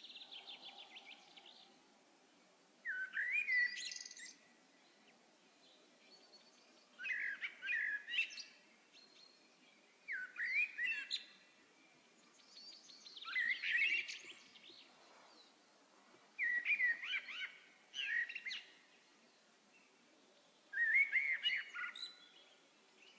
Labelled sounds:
Common Blackbird (Turdus merula)
- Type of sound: song